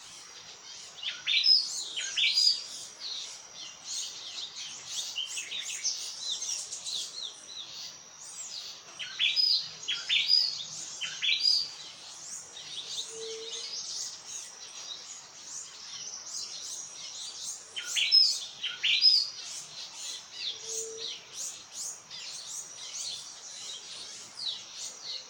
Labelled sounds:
Bay Wren (Cantorchilus nigricapillus)
- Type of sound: song